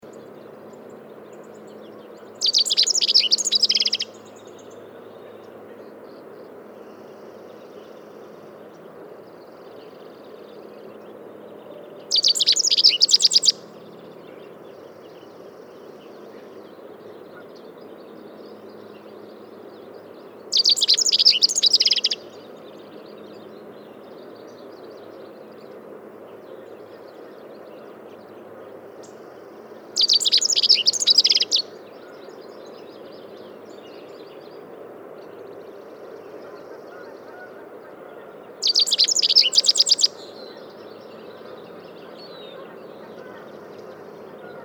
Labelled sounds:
House Wren (Troglodytes aedon)
- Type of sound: song
- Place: Taylor Ranch, Placer County, California, United States
- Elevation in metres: 380
- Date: 2017-04-21 06:59